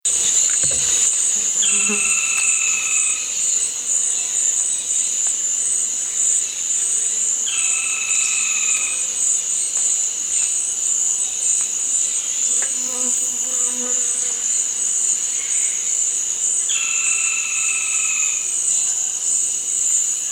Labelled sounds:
Olive-backed Foliage-gleaner (Automolus infuscatus)
- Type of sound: call, song
- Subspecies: purusianus
- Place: Federico Roman, Pando Department, Bolivia
- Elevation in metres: 160
- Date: 2018-08-02 16:50